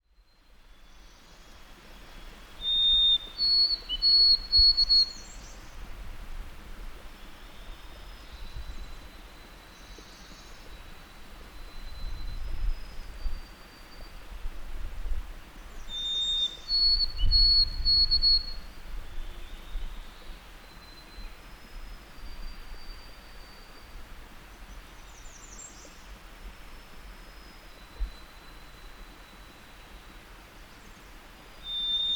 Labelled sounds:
White-throated Sparrow (Zonotrichia albicollis)
- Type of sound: song, subsong
- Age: adult
- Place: Morton Cutoff Rd, Oxford Co., Maine, United States
- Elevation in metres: 480
- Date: 2017-06-09 14:00
- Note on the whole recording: natural vocalizations of several sparrows on brushy road edge